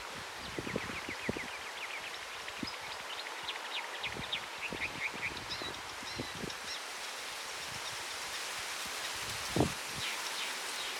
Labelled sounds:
Marsh Warbler (Acrocephalus palustris)
- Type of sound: song
- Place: Strängnäs Municipality, Södermanland County, Sweden
- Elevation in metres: 10
- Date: 2022-05-27 12:40